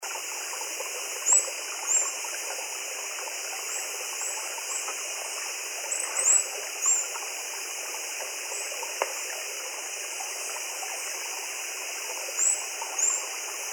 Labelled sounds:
Bar-breasted Piculet (Picumnus aurifrons)
- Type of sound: call
- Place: Pousada Rio Azul, PA, Brazil
- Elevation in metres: 240
- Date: 2007-08-02 10:03
- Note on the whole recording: A pair foraging in bamboo along a small stream